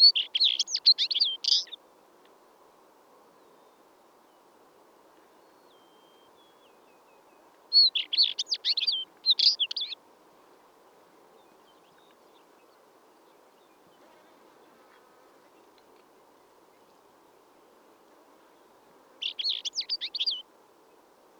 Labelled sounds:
Northern Wheatear (Oenanthe oenanthe)
- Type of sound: song